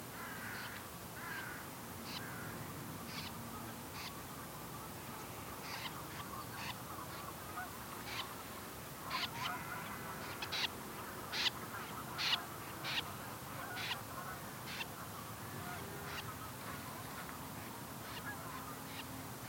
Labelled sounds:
Common Snipe (Gallinago gallinago)
- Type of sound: flight call
- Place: Kalmthout, Antwerpen, Vlaanderen, Belgium
- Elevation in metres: 20
- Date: 2020-11-05 02:00